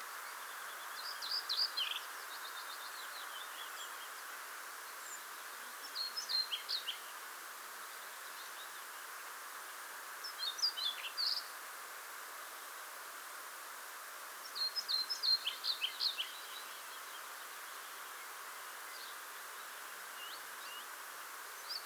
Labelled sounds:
Bluethroat (Luscinia svecica)
- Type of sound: song